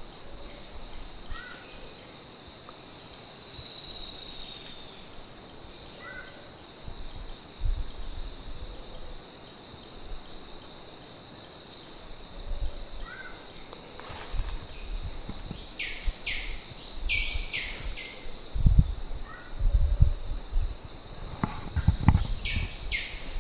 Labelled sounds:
Cinnamon-vented Piha (Lipaugus lanioides)
- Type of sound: song